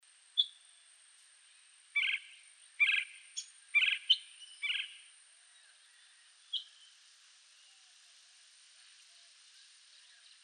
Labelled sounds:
Streak-backed Oriole (Icterus pustulatus)
- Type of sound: call
- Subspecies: microstictus
- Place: Los Hornos, Cajeme, Sonora, Mexico
- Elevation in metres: 40
- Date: 2018-05-08 18:04